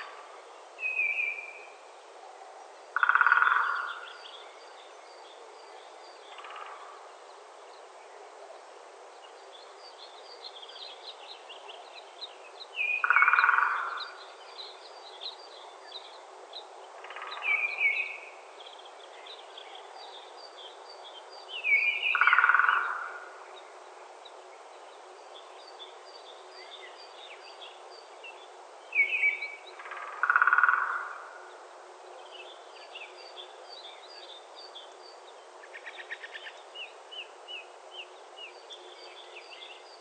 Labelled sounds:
Great Spotted Woodpecker (Dendrocopos major)